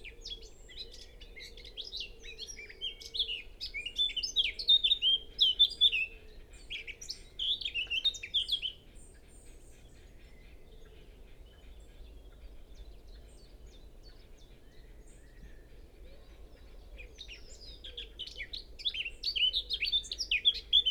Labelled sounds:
Eurasian Blackcap (Sylvia atricapilla)
- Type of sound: song